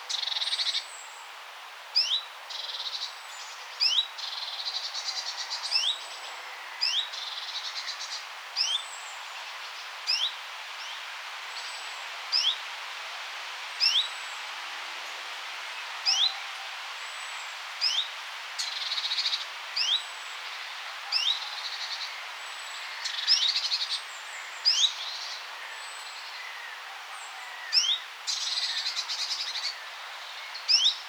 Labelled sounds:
Common Chiffchaff (Phylloscopus collybita)